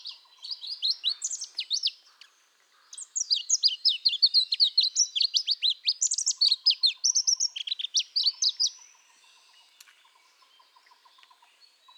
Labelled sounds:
Pallas's Leaf Warbler (Phylloscopus proregulus)
- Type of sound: subsong
- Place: Kap Lung Forest Trail, Tai Mo Shan, Hong Kong, China
- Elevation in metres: 500
- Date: 2020-04-15 09:00
- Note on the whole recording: Evergreen broadleaf secondary forest. Normalised, 12dB HP 1200Hz